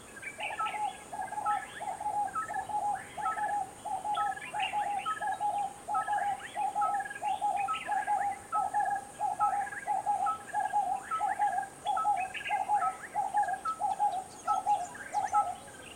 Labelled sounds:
Vinaceous Dove (Streptopelia vinacea)
- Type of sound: song
- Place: Kataba1 (near Diannah), Bignona, Région de Ziguinchor, Senegal
- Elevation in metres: 0
- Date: 2023-12-14 12:00